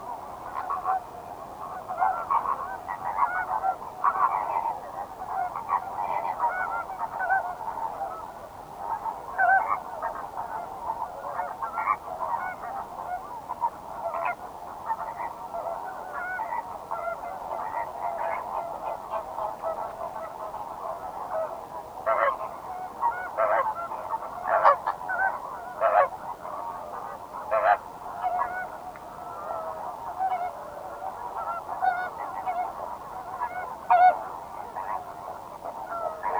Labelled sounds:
Greater Flamingo (Phoenicopterus roseus)
- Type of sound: call